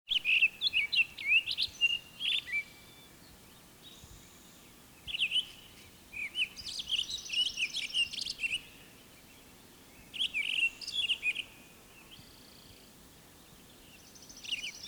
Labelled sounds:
Townsend's Solitaire (Myadestes townsendi)
- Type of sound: song
- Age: adult
- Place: Lake Okanagan Resort, British Columbia, Canada
- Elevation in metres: 420
- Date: 1992-06-09 08:00
- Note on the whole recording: Stereo with two Sennheiser mics and cassette recorder